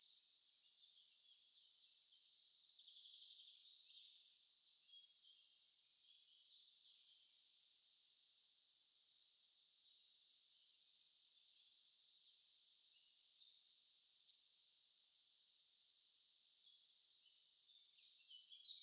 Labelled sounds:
Common Firecrest (Regulus ignicapilla)
- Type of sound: call
- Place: Fischach (near Augsburg), Schwaben, Bayern, Germany
- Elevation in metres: 500
- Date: 2016-06-15 14:00
- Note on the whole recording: "call & sii siii calls" -- in a young beech wood (in mixed forest) -- sound was trapped .(hab.AA) ...vielen dank an 'katha u. max', die meinen recorder vorort brachten!